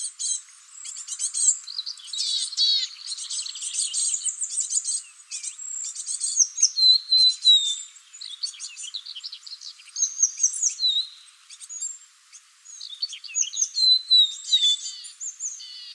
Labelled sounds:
Willow Tit (Poecile montanus)